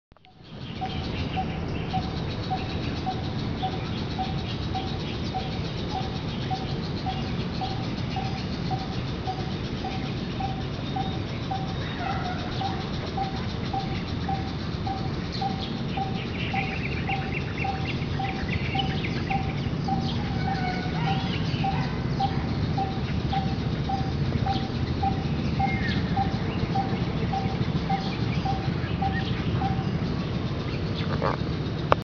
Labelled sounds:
Coppersmith Barbet (Psilopogon haemacephalus)
- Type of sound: call
- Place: Clark, Mabalacat City, Pampanga, Central Luzon, Philippines
- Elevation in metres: 200
- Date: 2014-01-11 07:19